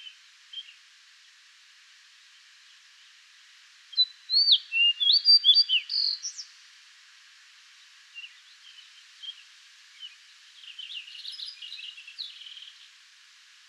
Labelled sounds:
Slate-colored Fox Sparrow (Passerella schistacea)
- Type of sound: song